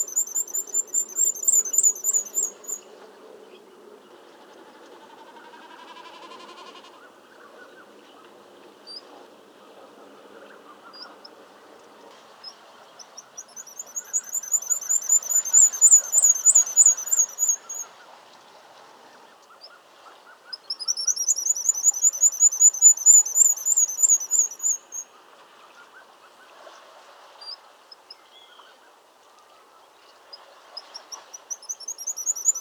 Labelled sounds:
Black Guillemot (Cepphus grylle)